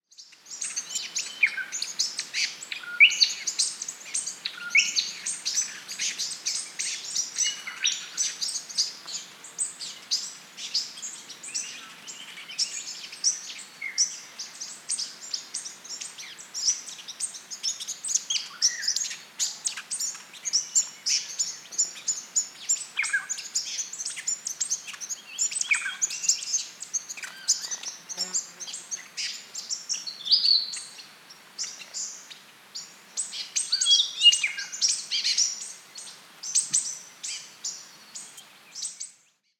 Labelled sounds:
Western Thornbill (Acanthiza inornata)
- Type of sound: call, song
- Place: Tomingley Rd, Dryandra Woodland, Western Australia, Australia
- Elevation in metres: 340
- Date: 2017-07-31 08:00